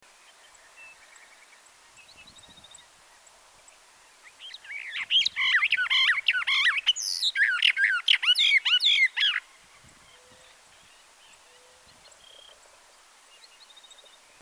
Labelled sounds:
Bendire's Thrasher (Toxostoma bendirei)
- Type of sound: song
- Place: Mojave National Preserve--Cedar Canyon, San Bernardino County, California, United States
- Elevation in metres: 1600
- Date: 2015-05-12 05:20